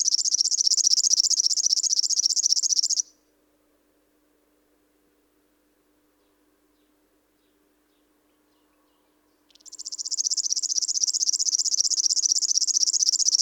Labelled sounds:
River Warbler (Locustella fluviatilis)
- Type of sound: song